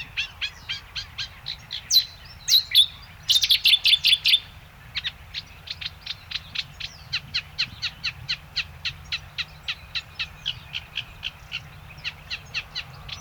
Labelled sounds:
Eurasian Reed Warbler (Acrocephalus scirpaceus)
- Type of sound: song